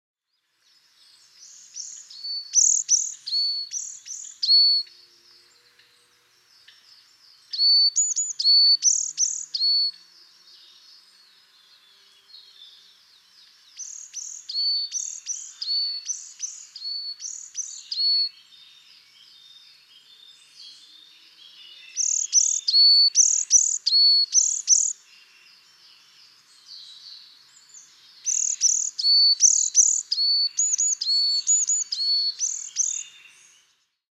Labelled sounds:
Varied Tit (Sittiparus varius)
- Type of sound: song
- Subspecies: varius
- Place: Mount Fuji east side, Japan
- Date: 2015-05-20 9:00